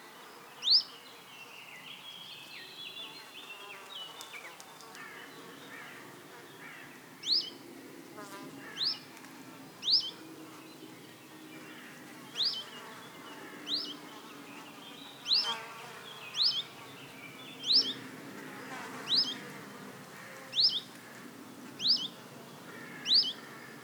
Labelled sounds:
Common Chiffchaff (Phylloscopus collybita)